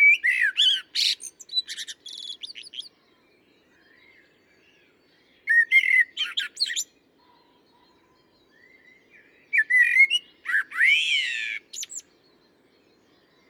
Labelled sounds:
Common Blackbird (Turdus merula)
- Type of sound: song